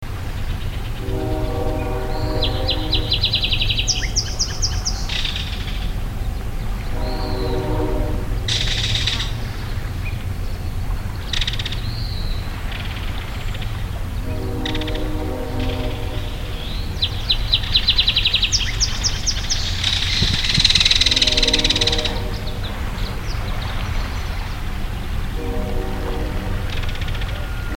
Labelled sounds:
Belted Kingfisher (Megaceryle alcyon)
- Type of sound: call
- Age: adult
- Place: Warrior Point Trail, Sauvie Island, Columbia County, Oregon, United States
- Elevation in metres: 10
- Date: 2020-05-24 10:02